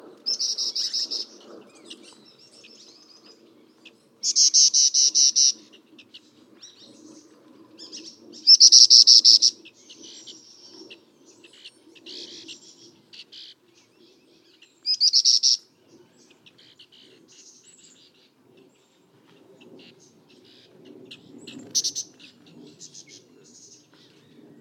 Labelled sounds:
Grey-cheeked Fulvetta (Alcippe morrisonia)
- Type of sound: alarm call
- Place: Zhongzhiguan Trail, Taiwan
- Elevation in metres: 2300
- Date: 2020-04-14 04:30